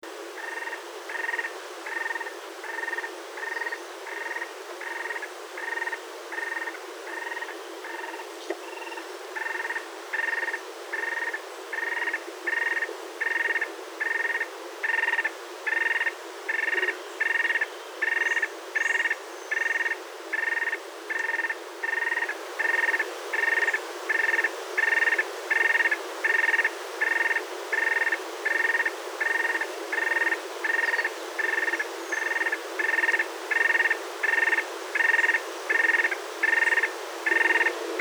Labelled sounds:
Tatama Tapaculo (Scytalopus alvarezlopezi)
- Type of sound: song
- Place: Queremal, Valle del Cauca, Colombia
- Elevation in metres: 1400
- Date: 2017-09-18 09:31
- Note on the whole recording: One bird that starts calling quite some time after pb was used. Upslope, approx. 20m away. Dense forest understorey